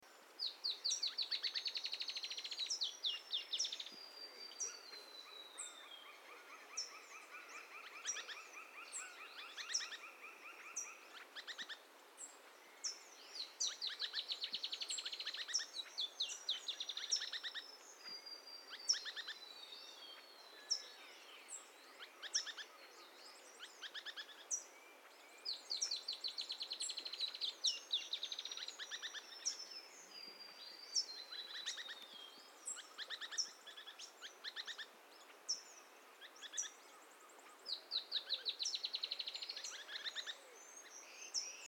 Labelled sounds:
Dusky-tailed Antbird (Drymophila malura)
- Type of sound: song
- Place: Pedra de Baú, Campos do Jordao, SP, Brazil
- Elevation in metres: 1200
- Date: 2010-08-28 07:32
- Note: Birds not seen, best I have